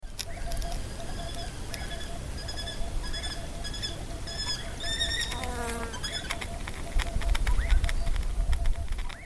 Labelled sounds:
Grey Kestrel (Falco ardosiaceus)
- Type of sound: call
- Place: Gonse Forest, Burkina Faso
- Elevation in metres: 270
- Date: 2011-05-15 11:30
- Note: call near presumed nest site